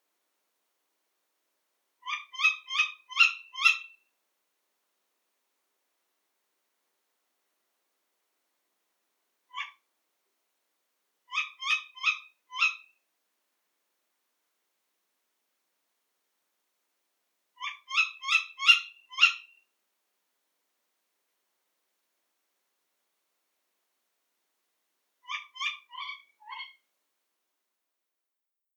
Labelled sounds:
Tawny Owl (Strix aluco)
- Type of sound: call